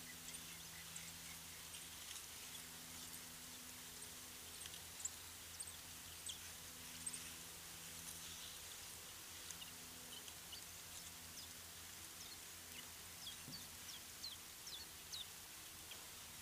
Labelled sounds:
Common Chiffchaff (Phylloscopus collybita)